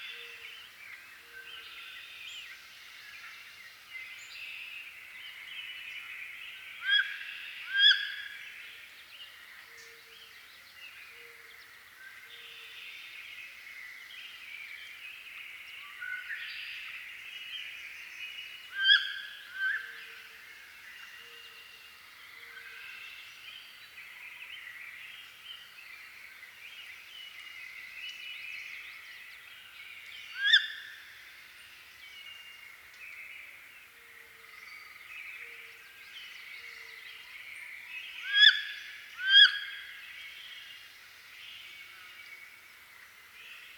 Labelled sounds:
Wood Duck (Aix sponsa)